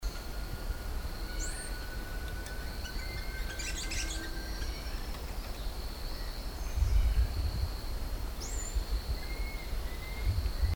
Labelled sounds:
Golden-chevroned Tanager (Thraupis ornata)
- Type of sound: song
- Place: Parque Nacional Itatiaia (Hotel Simon), Rio de Janeiro, Brazil
- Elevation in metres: 1080
- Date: 2004-02-19